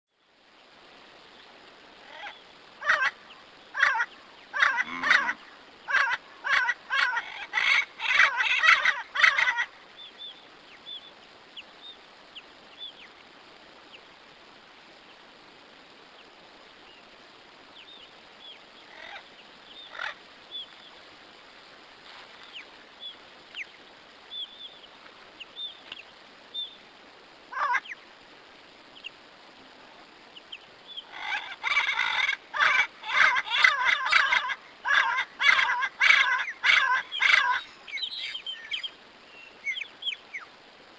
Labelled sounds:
Turquoise-fronted Amazon (Amazona aestiva)
- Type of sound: call
- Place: Brazil Eldorado, Mato Grosso do Sul state, Brazil
- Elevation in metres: 340
- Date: 2007-10-08 16:55